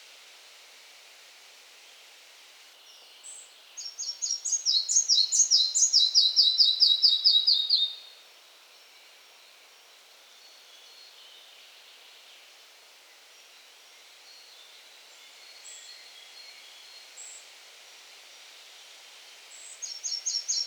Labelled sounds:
Red-breasted Flycatcher (Ficedula parva)
- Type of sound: song
- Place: Landkreis Vorpommern-Greifswald (near Greifswald), Mecklenburg-Vorpommern, Germany
- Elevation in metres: 20
- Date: 2021-06-06 09:30
- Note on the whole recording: Bird sat in a beech, about 8m over ground; Tascam DR-100 MKiii + 40cm parabola; wav: 48kHz, 24bit, 2m45s; mp3: 320kHz, HP 1000Hz 12dB, 2m45s